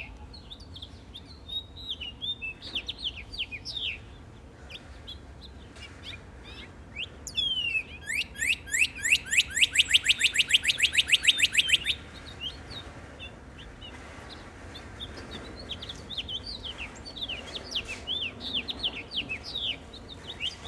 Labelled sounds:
Northern Cardinal (Cardinalis cardinalis)
- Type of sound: song